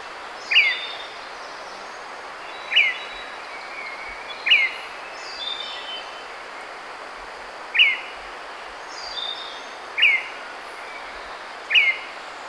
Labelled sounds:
Grey-breasted Wood Wren (Henicorhina leucophrys)